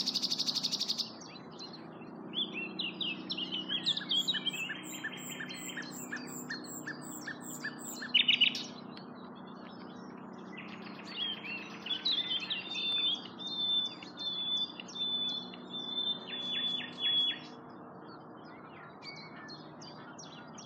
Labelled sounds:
Common Nightingale (Luscinia megarhynchos)
- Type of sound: song